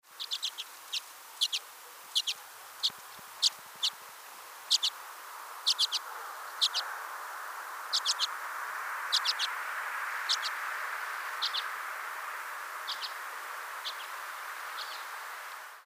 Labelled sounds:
Common Redpoll (Acanthis flammea)
- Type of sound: call
- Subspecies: flammea
- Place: Middle Wistula River, Poland
- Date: 2006-11-26 14:30